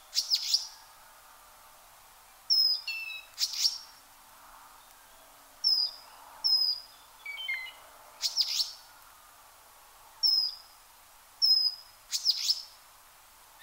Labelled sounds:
Blyth's Reed Warbler (Acrocephalus dumetorum)